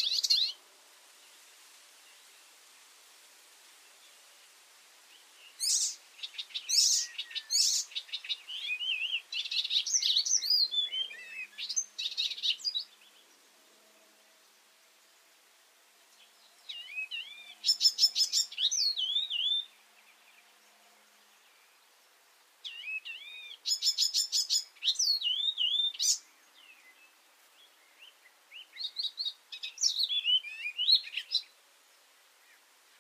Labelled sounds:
Icterine Warbler (Hippolais icterina)
- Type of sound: song